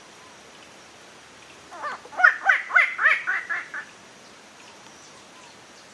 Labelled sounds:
Sungrebe (Heliornis fulica)
- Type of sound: song
- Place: Santa Rita do Novo Destino, Goiás, Chácara Jayrson, Brazil
- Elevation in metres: 500
- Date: 2023-03-30 9:48